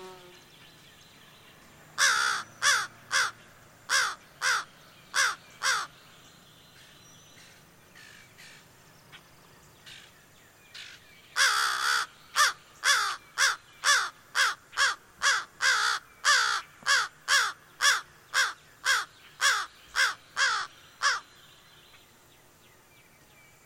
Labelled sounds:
American Crow (Corvus brachyrhynchos)
- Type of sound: call